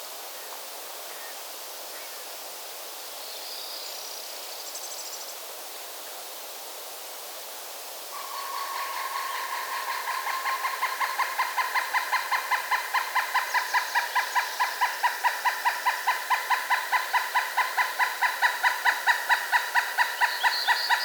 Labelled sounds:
Pileated Woodpecker (Dryocopus pileatus)
- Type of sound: call
- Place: Surveyor Campground, Klamath Falls, Klamath County, Oregon, United States
- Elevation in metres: 1600
- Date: 2021-06-03 08:35